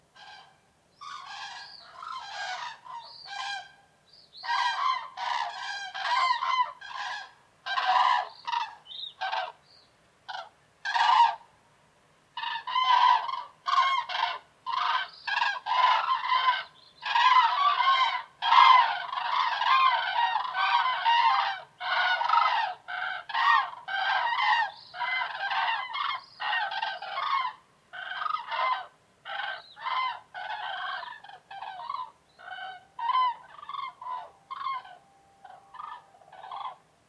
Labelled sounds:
Common Crane (Grus grus)
- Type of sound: Nocturnal flight call, flight call
- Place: Châlons-en-Champagne, Marne, Grand Est, France
- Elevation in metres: 90
- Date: 2018-11-15 03:00